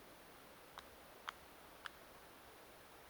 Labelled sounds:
European Nightjar (Caprimulgus europaeus)
- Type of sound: flight call
- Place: Gmina Trzebinia (near Trzebinia), Chrzanów County, Lesser Poland Voivodeship, Poland
- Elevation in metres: 320
- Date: 2022-05-07 21:30